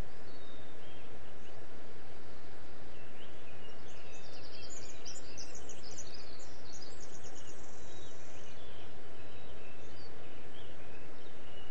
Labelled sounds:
Pacific Wren (Troglodytes pacificus)
- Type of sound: song